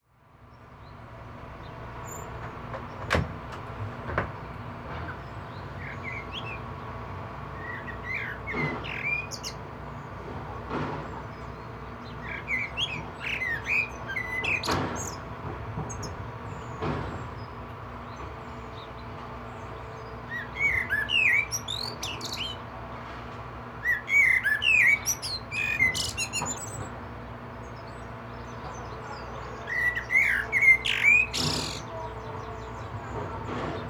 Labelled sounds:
Common Blackbird (Turdus merula)
- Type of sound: song
- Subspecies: merula
- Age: adult
- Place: Hochdorf / Enz, Baden-Württemberg, Germany
- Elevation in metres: 360
- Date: 2022-03-16 09:03